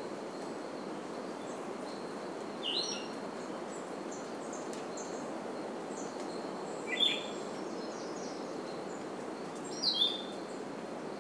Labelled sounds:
Andean Solitaire (Myadestes ralloides)
- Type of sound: song